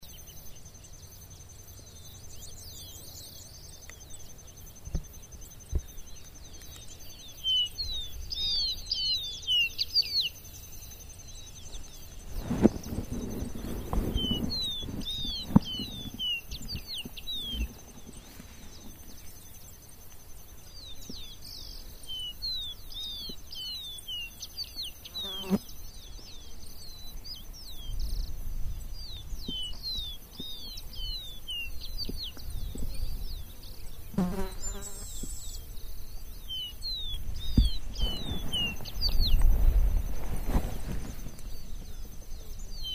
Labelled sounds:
Dark-throated Seedeater (Sporophila ruficollis)
- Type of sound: song
- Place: Estancia La Catalina, Ruta 174, Victoria, Entre Rios, Argentina
- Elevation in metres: 50
- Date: 2011-12-07